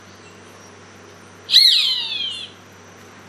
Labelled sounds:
Roadside Hawk (Rupornis magnirostris)
- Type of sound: song
- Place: Presidente Figueiredo, Amazonas, Brazil
- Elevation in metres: 70
- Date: 2019-08-01 9:32